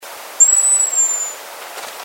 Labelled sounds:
Barred Fruiteater (Pipreola arcuata)
- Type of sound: song
- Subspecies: arcuata
- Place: Reserva Tapichalaca, Valladolid, Zamora-Chinchipe, Ecuador
- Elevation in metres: 2480
- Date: 2001-09-23 15:30
- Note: One note, very short